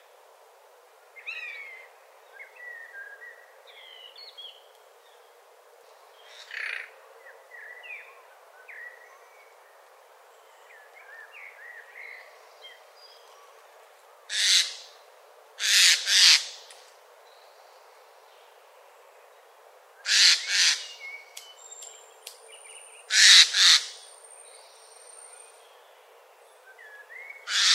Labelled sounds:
Eurasian Jay (Garrulus glandarius)